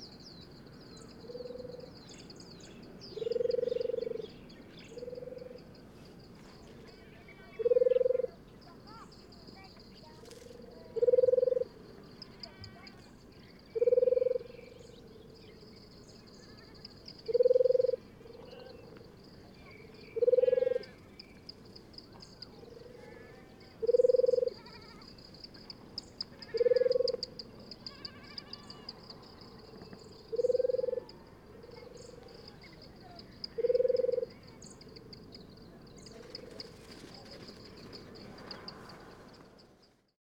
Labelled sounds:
Madagascar Hoopoe (Upupa marginata)
- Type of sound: song